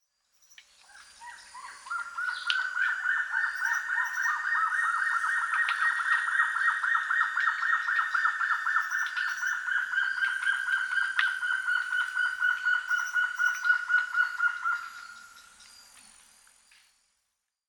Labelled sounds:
Bushy-crested Hornbill (Anorrhinus galeritus)
- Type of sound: call
- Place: Lower Kinabatangan River, Sabah, Borneo, Malaysia
- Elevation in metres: 20
- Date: 2015-07-23 08:30